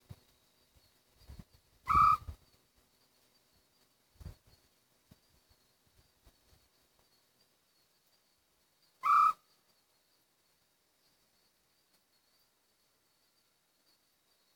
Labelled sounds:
Arabian Scops Owl (Otus pamelae)
- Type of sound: call
- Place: tobraq, Oman
- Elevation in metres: 550
- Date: 2015-07-02 20:30